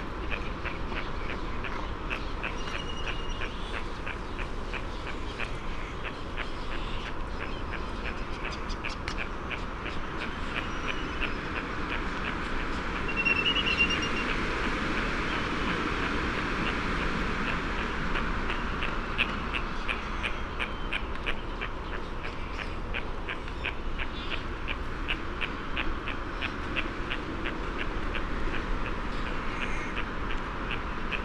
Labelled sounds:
White Tern (Gygis alba)
- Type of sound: call